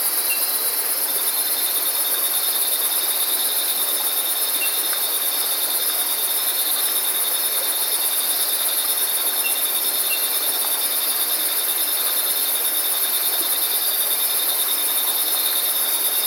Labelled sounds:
Band-bellied Owl (Pulsatrix melanota)
- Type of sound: song